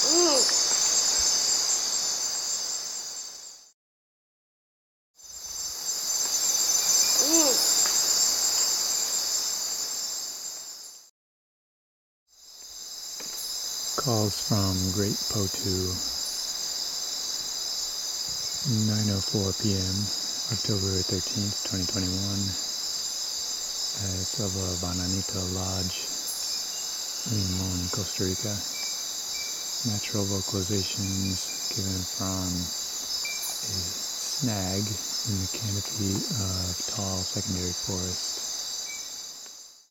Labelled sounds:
Great Potoo (Nyctibius grandis)
- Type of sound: call